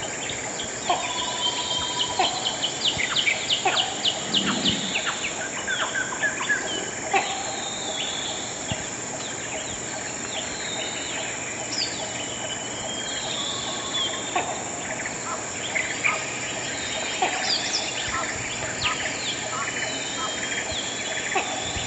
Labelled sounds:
Wrinkled Hornbill (Rhabdotorrhinus corrugatus)
- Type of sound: call